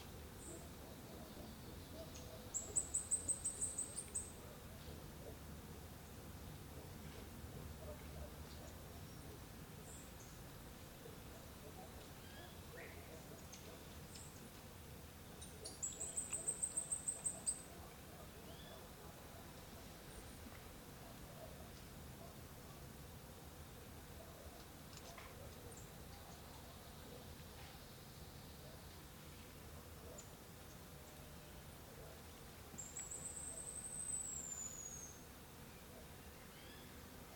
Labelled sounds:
Green-and-black Fruiteater (Pipreola riefferii)
- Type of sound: song